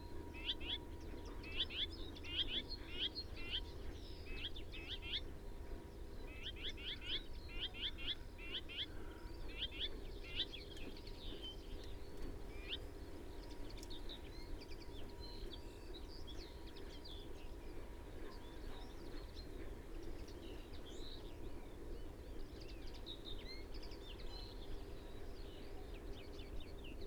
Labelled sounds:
Common Whitethroat (Curruca communis)
- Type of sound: call